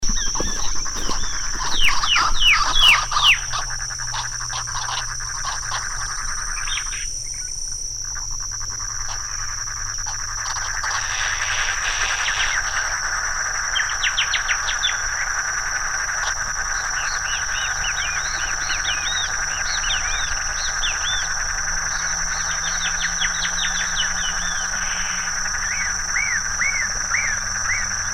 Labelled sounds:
Greater Ani (Crotophaga major)
- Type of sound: call
- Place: Reserva Natural da Vale do Rio Doce, ES, Brazil
- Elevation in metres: 40
- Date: 2004-03-15 06:28
- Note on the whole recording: marsh with scattered trees